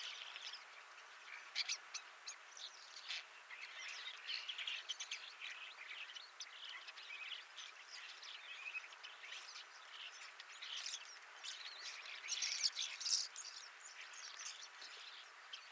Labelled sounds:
Common Starling (Sturnus vulgaris)